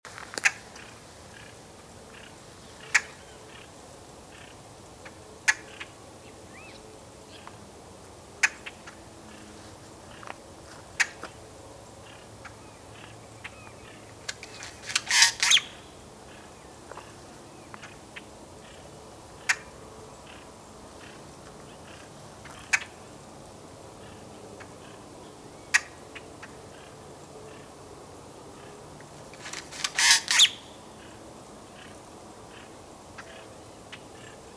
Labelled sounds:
Great-tailed Grackle (Quiscalus mexicanus)
- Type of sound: call
- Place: Bentsen Rio Grande Valley State Park, Hidalgo County, Texas, United States
- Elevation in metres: 40
- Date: 2014-11-25 09:03
- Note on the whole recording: Bird on electricity wire, making some very bizarre calls (especially around 01:00 in this recording). Recorded with internal microphone of Edirol R09-HR while standing underneath the bird on the wire